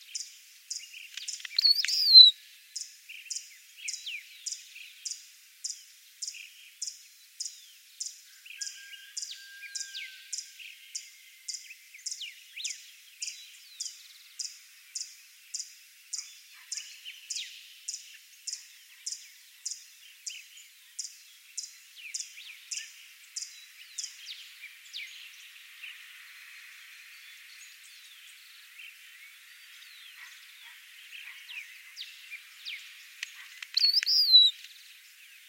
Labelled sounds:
White-winged Black Tyrant (Knipolegus aterrimus)
- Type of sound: call
- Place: Upper Sorata valley, La Paz, Bolivia
- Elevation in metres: 3500
- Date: 2015-05-14 08:00
- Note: Bird calling mid sallie